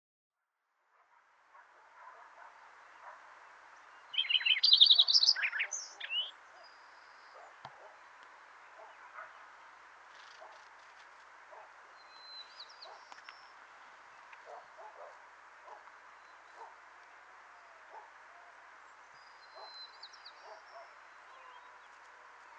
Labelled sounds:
Lincoln's Sparrow (Melospiza lincolnii)
- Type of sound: song
- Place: Healy, Denali, Alaska, United States
- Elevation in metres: 420
- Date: 2016-06-07 05:00